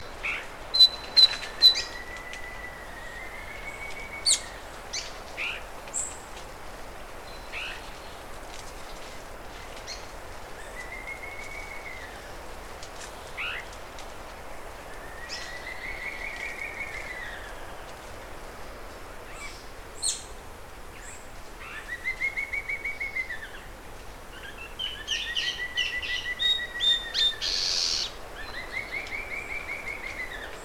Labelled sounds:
Ochre-rumped Antbird (Drymophila ochropyga)
- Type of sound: call, duet
- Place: Itatiaia National Park, Rio de Janeiro, Brazil
- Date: 2004-07-30 09:00
- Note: ID certainty 100%. (Archiv. tape 328 side A track 6 seq. A)